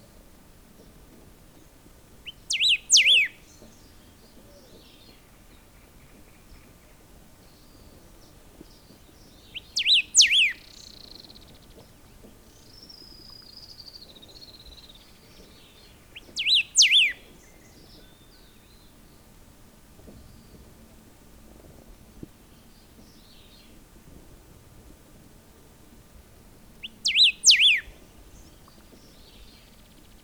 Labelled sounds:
Golden-billed Saltator (Saltator aurantiirostris)
- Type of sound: song